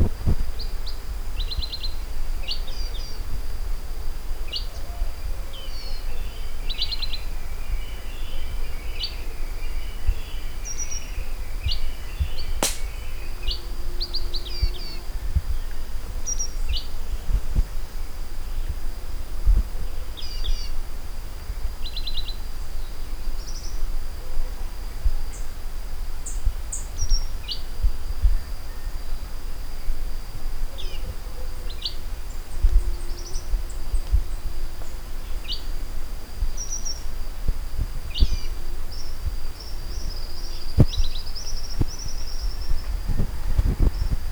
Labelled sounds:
Choco Tyrannulet (Zimmerius albigularis)
- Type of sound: call
- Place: Distrito Metropolitano de Quito, Pichincha, Parroquia Nanegalito, Nueva Granada, Hacienda Los Yumbos, Ecuador
- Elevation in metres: 1600
- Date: 2024-03-30 07:35